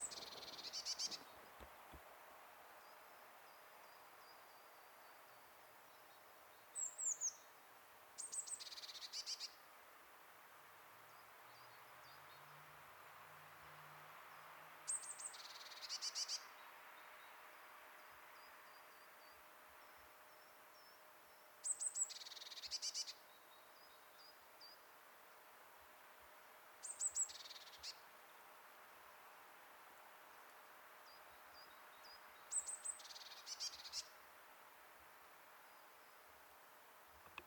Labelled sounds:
Eurasian Blue Tit (Cyanistes caeruleus)
- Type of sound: call
- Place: Groningen, Martini Ziekenhuis Zuid (near Groningen), Groningen, Groningen, Netherlands
- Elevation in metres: 0
- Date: 2023-03-03 13:00